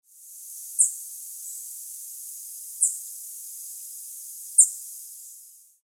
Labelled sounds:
Green-headed Tanager (Tangara seledon)
- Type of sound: song
- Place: Iguazu, entrada, Misiones, Argentina
- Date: 2003-03-18